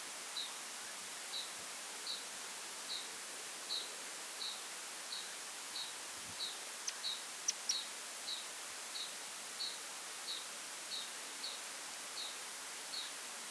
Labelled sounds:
Verdin (Auriparus flaviceps)
- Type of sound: call